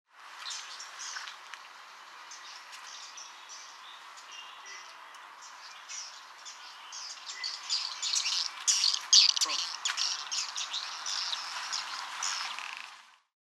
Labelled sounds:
Indian Swiftlet (Aerodramus unicolor)
- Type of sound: call
- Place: Munnar, Idukki County, Kerala, India
- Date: 2017-04-15 17:30
- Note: Calls of a group in flight